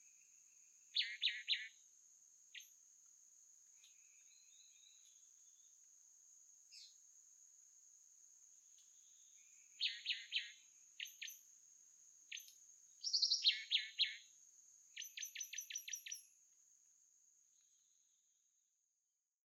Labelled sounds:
Mangrove Vireo (Vireo pallens)